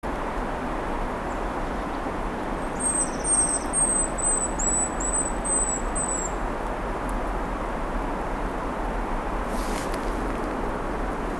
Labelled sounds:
Eurasian Blue Tit (Cyanistes caeruleus)
- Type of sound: call
- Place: Cheboksary, gorod Cheboksary, Chuvashia, Russian Federation
- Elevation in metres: 150
- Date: 2014-01-10 12:30